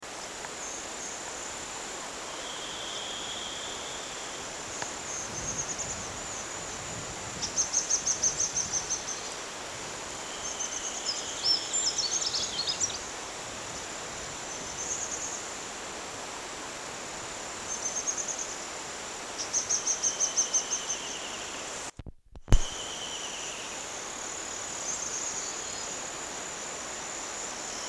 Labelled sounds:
Cryptic Warbler (Cryptosylvicola randrianasoloi)
- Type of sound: song
- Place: Ranomafana National Park, Madagascar
- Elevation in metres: 1100
- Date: 1993-10-23
- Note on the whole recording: Previously published on AVoCet as AV10339. Certainty: 100%. ID determined by: seen; matches knowns. Response to playback. GPS: Google Earth. Habitat: trees in small swampy area with small stunted trees, old rice paddies, regrowth all around, primary forest not far away. songs toward end with harsher beginnings are response to playback of first set